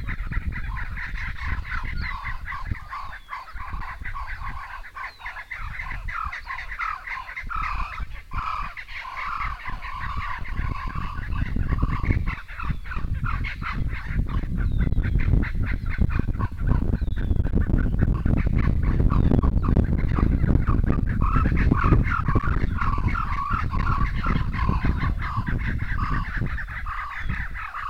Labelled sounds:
Blue-winged Kookaburra (Dacelo leachii)